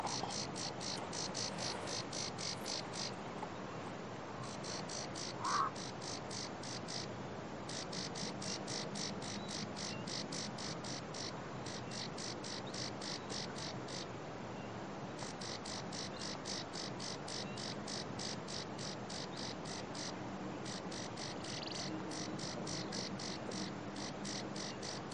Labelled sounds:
Karoo Prinia (Prinia maculosa)
- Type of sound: alarm call
- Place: Grahamstown, Western District, Eastern Cape, South Africa
- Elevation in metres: 650
- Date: 2017-02-05 07:00
- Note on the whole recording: Bird seen calling from a short shrub and cocking tail and looking around